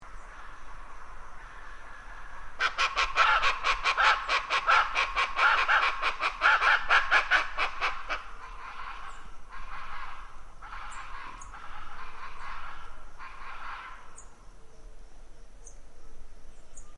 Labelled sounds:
Chaco Chachalaca (Ortalis canicollis)
- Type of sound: call
- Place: Pantanal Wildlife Center, MT, Brazil
- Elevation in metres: 110
- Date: 2011-09-01 17:07
- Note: Half-hearted attempt to start a chorus. Habitat is tropical deciduous woodland in dry season